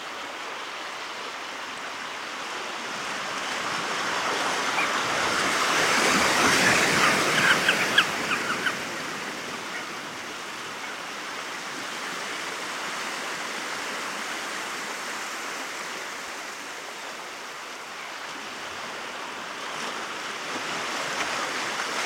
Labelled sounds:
Crested Auklet (Aethia cristatella)
- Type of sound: call